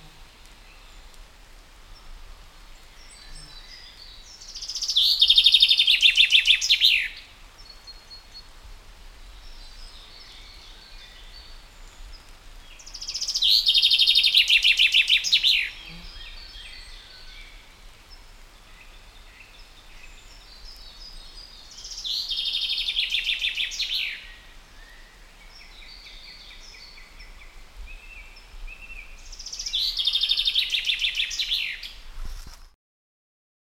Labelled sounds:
Common Chaffinch (Fringilla coelebs)
- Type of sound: song